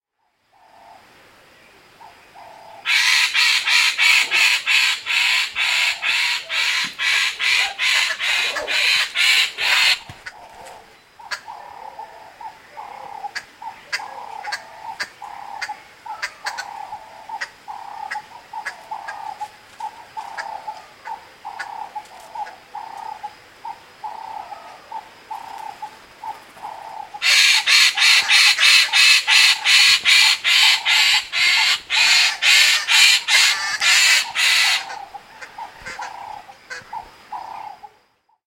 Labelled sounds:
Arrow-marked Babbler (Turdoides jardineii)
- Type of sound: call
- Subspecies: tamalakanei
- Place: Ngamiland South District, North West, Botswana
- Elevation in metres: 950
- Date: 2014-02-12 09:00